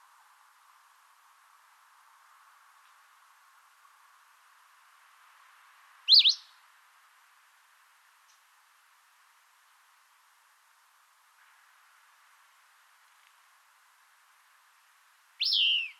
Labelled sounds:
Caribbean Elaenia (Elaenia martinica)
- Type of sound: call